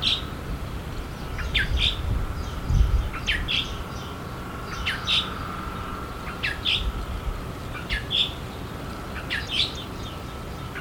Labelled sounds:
San Cristobal Mockingbird (Mimus melanotis)
- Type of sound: song